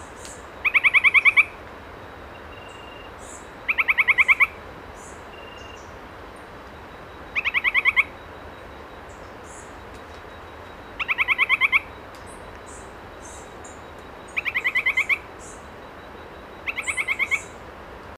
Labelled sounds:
White-crowned Tapaculo (Scytalopus atratus)
- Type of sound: song